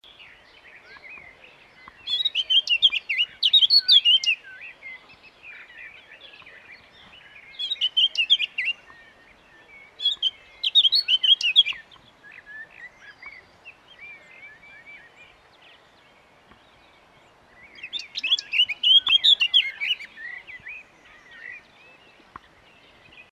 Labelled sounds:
Eurasian Blackcap (Sylvia atricapilla)
- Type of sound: call, song
- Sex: male
- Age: adult
- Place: Rheinisch-Bergischer Kreis, Diepentalsperre, Germany
- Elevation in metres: 110
- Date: 2022-05-04 20:31